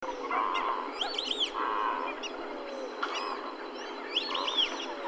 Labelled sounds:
Great Egret (Ardea alba)
- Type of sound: flight call
- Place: Conchas, Conchas, São Paulo, Brazil
- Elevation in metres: 500
- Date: 2016-12-16 07:00